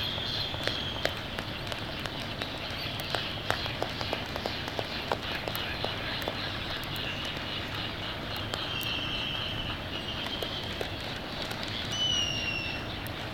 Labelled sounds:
Laysan Albatross (Phoebastria immutabilis)